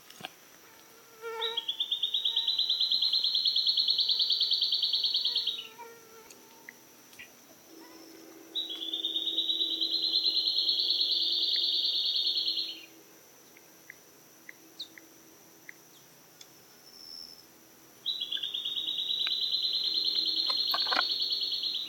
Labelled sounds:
Silvered Antbird (Sclateria naevia)
- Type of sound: song
- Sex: male
- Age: adult
- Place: Condomínio Tucunaré, Sinop-Mato Grosso, Brazil
- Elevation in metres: 320
- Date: 2022-09-17 17:55
- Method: in the hand